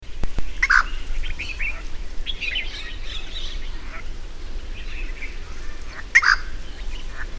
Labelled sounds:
Grey Treepie (Dendrocitta formosae)
- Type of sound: call, contact call
- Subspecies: occidentalis
- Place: Devalsari, Uttarakhand, India
- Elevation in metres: 1450
- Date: 2018-03-17 16:57
- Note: Single bird calling from distance. Ssp inferred from location